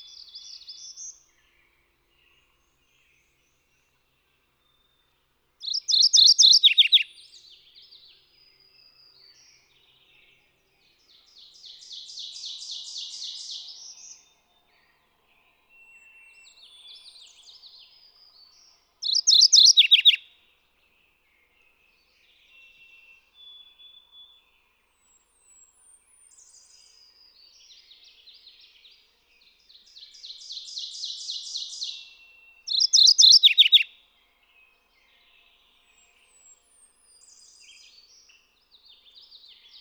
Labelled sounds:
Mourning Warbler (Geothlypis philadelphia)
- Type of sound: song